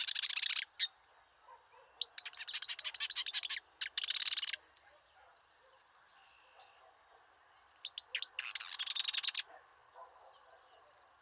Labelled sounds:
Marsh Wren (Cistothorus palustris)
- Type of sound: song